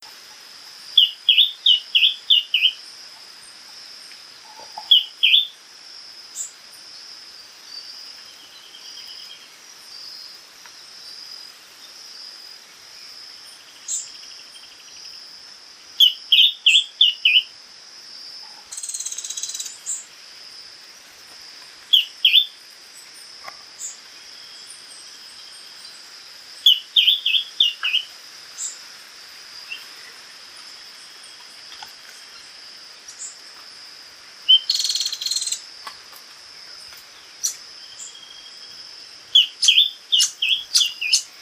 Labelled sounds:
Ferruginous Antbird (Drymophila ferruginea)
- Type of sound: song
- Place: Antonina, Parana Pousada Vila Flor Sede Orninthos, Brazil
- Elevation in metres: 70
- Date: 2019-04-15 7:32